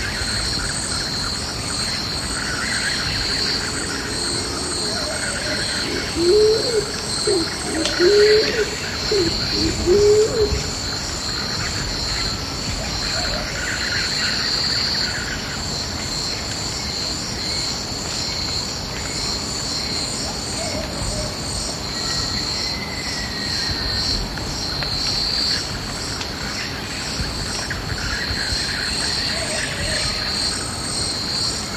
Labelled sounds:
Scaled Pigeon (Patagioenas speciosa)
- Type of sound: song